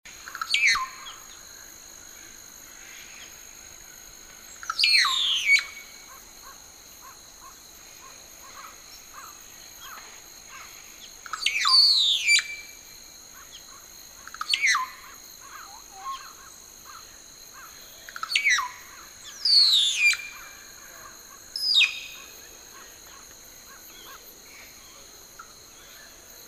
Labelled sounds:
Long-tailed Myna (Mino kreffti)
- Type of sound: song
- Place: Kilu Ridge, Kimbe Bay, New Britain, Papua New Guinea
- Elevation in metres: 200
- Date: 2009-07-19 16:30
- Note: Considered a separate sp. by some authorities